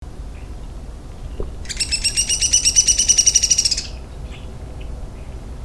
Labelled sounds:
Downy Woodpecker (Dryobates pubescens)
- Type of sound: call
- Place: Kelley Point Park, North Portland, Multnomah County, Oregon, United States
- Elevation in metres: 10
- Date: 2020-04-10 13:27